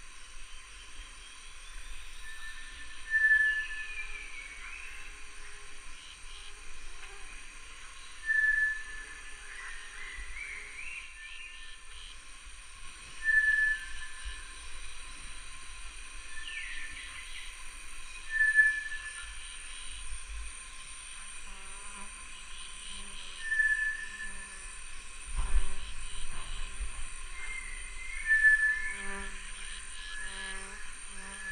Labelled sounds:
Cinereous Tinamou (Crypturellus cinereus)